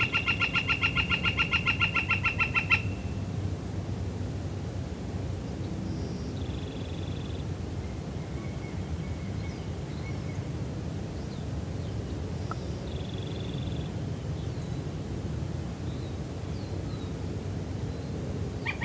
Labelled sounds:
Northern Flicker (Colaptes auratus)
- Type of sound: call